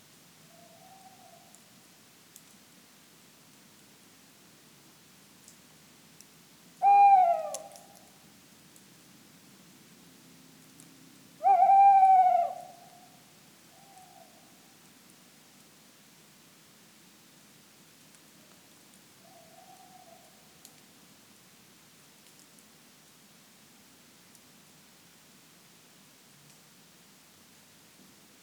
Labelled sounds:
Tawny Owl (Strix aluco)
- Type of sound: song